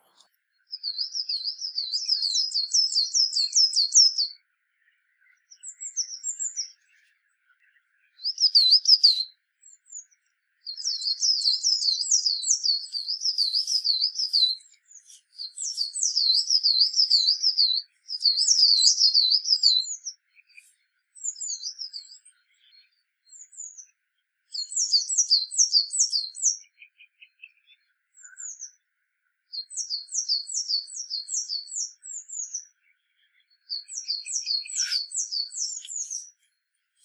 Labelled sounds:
Coal Tit (Periparus ater)
- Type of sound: call, song
- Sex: female, male
- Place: Kortrijk, West Flanders, Flanders, Belgium
- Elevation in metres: 30
- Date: 2014-01-18 16:00